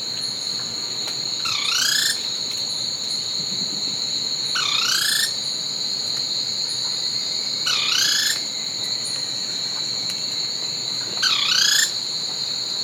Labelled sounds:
Rufous-breasted Wren (Pheugopedius rutilus)
- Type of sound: call